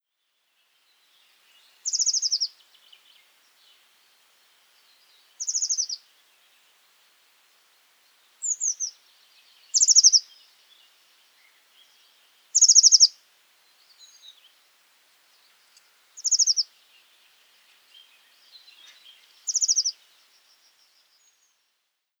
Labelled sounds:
Eurasian Blue Tit (Cyanistes caeruleus)
- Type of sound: call
- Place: Palupõhja, Puhja Parish, Tartu maakond, Estonia
- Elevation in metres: 40
- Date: 2021-06-16 07:00